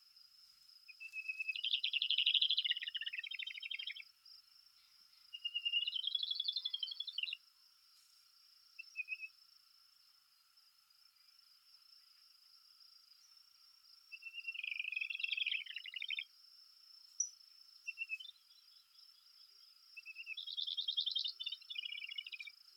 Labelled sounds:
Rufous-tailed Robin (Larvivora sibilans)